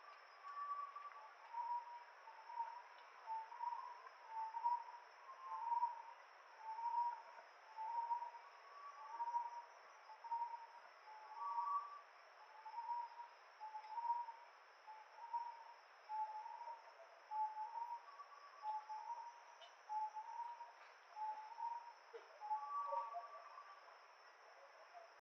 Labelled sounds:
Starred Wood Quail (Odontophorus stellatus)
- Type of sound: song